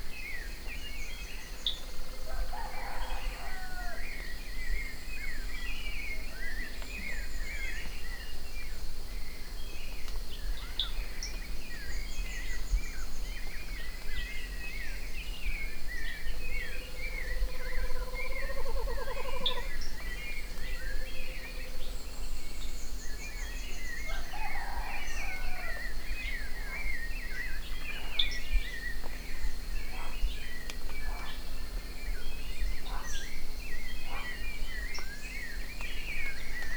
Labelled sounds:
Scaled Antpitta (Grallaria guatimalensis)
- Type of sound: subsong
- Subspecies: regulus
- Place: Distrito Metropolitano de Quito, Pichincha, Parroquia Nanegalito, Nueva Granada, Hacienda Los Yumbos, Ecuador
- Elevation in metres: 1600
- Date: 2023-11-12 05:44